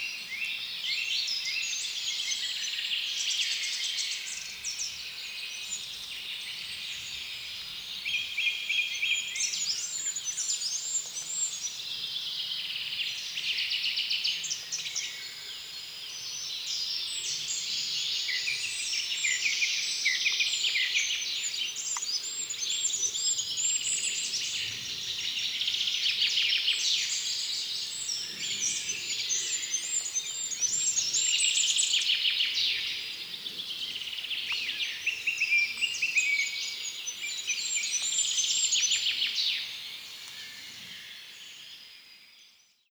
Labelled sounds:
Goldcrest (Regulus regulus)
- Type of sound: song